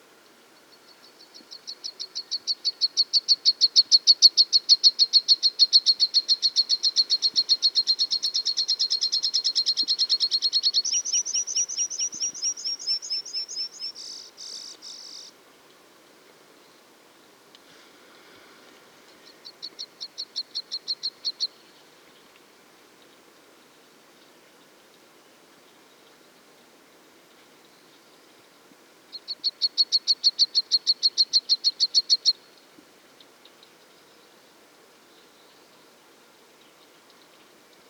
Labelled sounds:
Water Pipit (Anthus spinoletta)
- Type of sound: song
- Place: Le Reposoir, Haute-Savoie, Auvergne-Rhône-Alpes, France
- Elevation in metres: 2100
- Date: 2020-06-08 7:00